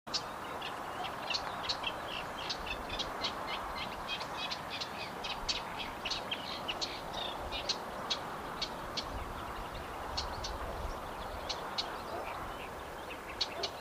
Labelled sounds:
African Reed Warbler (Acrocephalus baeticatus)
- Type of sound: song
- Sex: male
- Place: charca de diego puertas, los palacios, sevilla, andalucía, Spain
- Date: 2015-05-20
- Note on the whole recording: Al principio del audio se oye Iduna Opaca. Esta charca fue causada por unas estracciones de grava que pusieron al descubierto una surgencia de agua. El lugar, posteriormente, fue colonizado por un gran tarajal y se formó una colonia de ardéidos, sobre todo Bubulcu Ibis, Nicticorax Nicticorax y Egretta Garzetta. Antaño la charca estaba rodeada de olivares y viñedos donde habitaba una gran población de Cercotrichas Galactotes, pero hoy día esos cultivos han sido sustituídos por algodón sobre todo. Además han aparecido casas y chalés en la zona dando como resultado una degradación del entorno